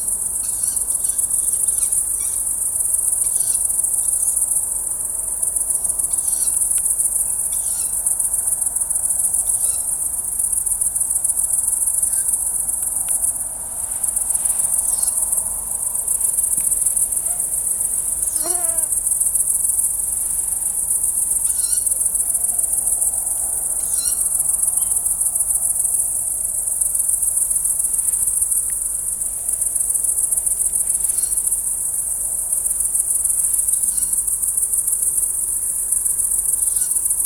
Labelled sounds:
Tawny Owl (Strix aluco)
- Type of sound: begging call